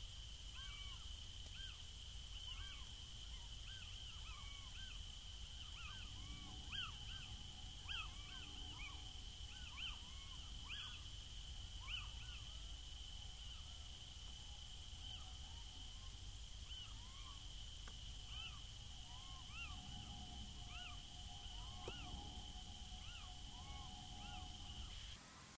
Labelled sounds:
Little Owl (Athene noctua)